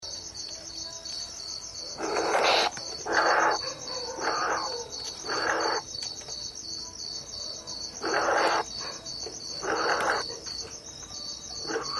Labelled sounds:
Sykes's Nightjar (Caprimulgus mahrattensis)
- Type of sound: alarm call, call
- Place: Saldi, Amreli, Gujarat, India
- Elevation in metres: 100
- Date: 2014-01-23 23:00
- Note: i was very close in full dark just 1 feet